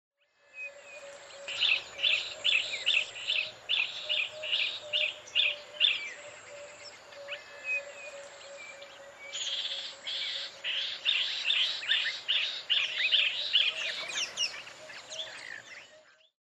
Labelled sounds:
Yellow-breasted Apalis (Apalis flavida)
- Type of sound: song
- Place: Cheetah Inn area, Hoedspruit, Limpopo, South Africa
- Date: 2013-02-12 07:00